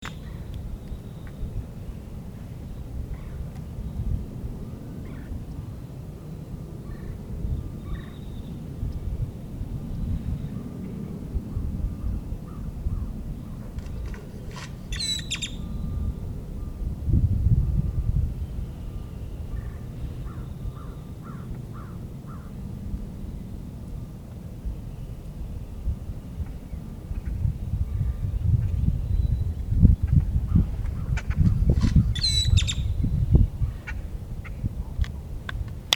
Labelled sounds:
Great-tailed Grackle (Quiscalus mexicanus)
- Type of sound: song
- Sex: male
- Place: The Colony, Denton County, Texas, United States
- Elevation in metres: 160
- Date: 2019-01-28 10:30